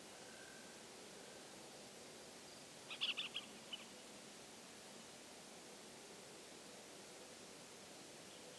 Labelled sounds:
Great Spotted Cuckoo (Clamator glandarius)
- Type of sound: nocturnal flight call
- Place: Tudela (near Ablitas), Navarra, Navarra, Spain
- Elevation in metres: 380
- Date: 2018-07-02 23:00